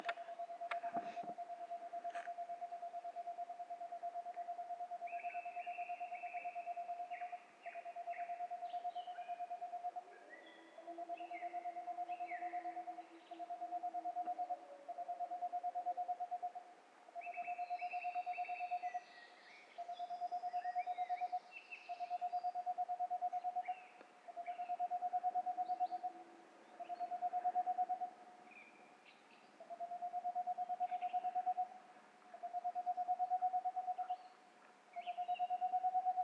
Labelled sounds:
Boreal Owl (Aegolius funereus)
- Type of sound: song
- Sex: male
- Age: adult
- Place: Stolowe Mts. NP, kłodzki, Województwo dolnośląskie, Poland
- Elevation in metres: 700
- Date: 2020-03-27 18:25
- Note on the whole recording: male on the tree, wolves in the background